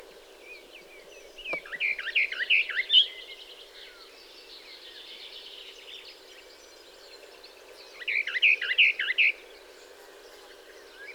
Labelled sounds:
Western Orphean Warbler (Curruca hortensis)
- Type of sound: song
- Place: Arboussols, Pyrénées-Orientales, Occitanie, France
- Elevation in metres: 600
- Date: 2017-05-30 09:29
- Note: Zoom H6 - Sennheiser ME66. During a bird training for AFB (French Agency for Biodiversity - Agence française pour la biodiversité)